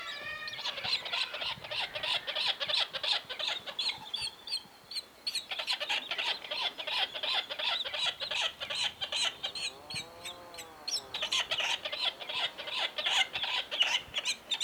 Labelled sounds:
Black-legged Kittiwake (Rissa tridactyla)
- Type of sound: begging call, call, flight call
- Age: juvenile
- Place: Höfn, Iceland
- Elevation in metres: 0
- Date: 2018-08-04 22:00